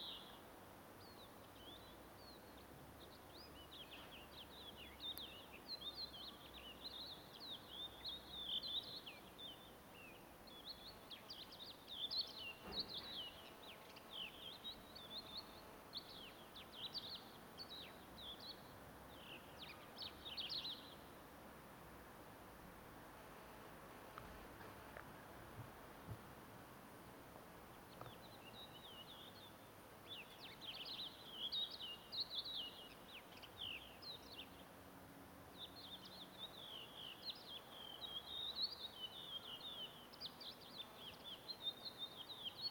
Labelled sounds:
Crested Lark (Galerida cristata)
- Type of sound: song